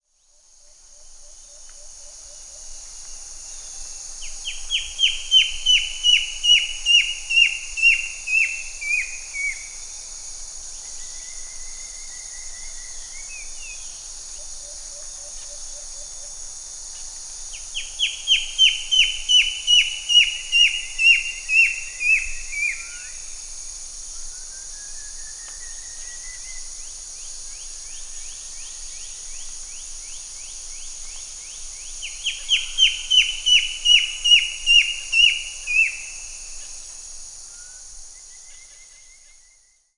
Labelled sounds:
Winchell's Kingfisher (Todiramphus winchelli)
- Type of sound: song
- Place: PICOP, Philippines
- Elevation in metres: 150